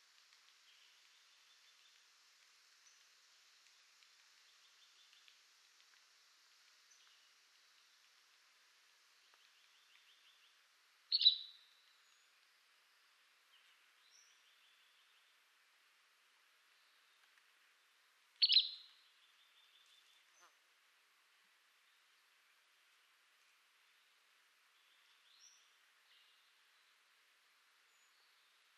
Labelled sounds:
Buff-breasted Flycatcher (Empidonax fulvifrons)
- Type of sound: song phrases